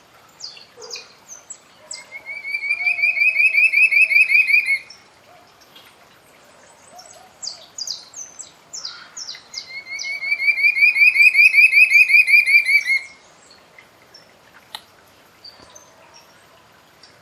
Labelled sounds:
Red-billed Scythebill (Campylorhamphus trochilirostris)
- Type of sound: song